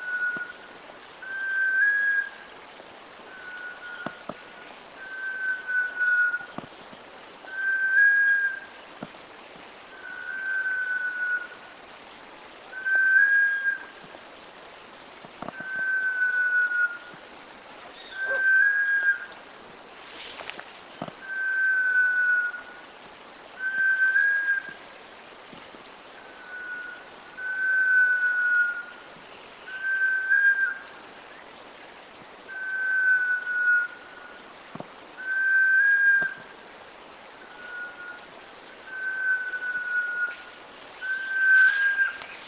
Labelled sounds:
Sunbittern (Eurypyga helias)
- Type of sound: song